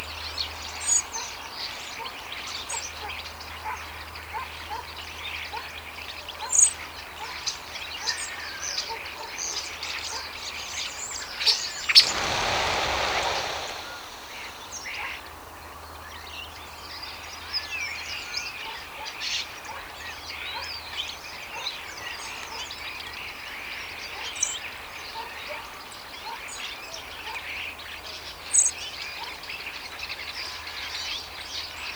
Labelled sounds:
Common Blackbird (Turdus merula)
- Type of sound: call
- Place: Davron, Yvelines, Île-de-France, France
- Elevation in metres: 110
- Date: 2021-10-17 09:00